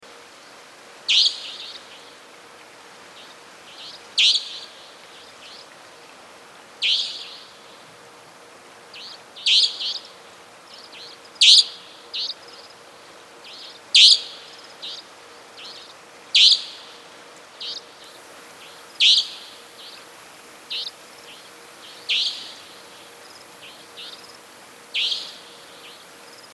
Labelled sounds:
Savanna Nightjar (Caprimulgus affinis)
- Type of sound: song
- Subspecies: stictomus
- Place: Danei Township Taiwan, Taiwan
- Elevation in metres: 10
- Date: 2008-02-28